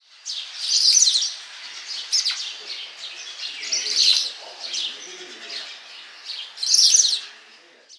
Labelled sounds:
Mascarene Martin (Phedina borbonica)
- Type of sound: call
- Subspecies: borbonica
- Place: Black River Gorges National Park, Rivière Noire District, Mauritius
- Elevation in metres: 100
- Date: 2017-10-02 07:35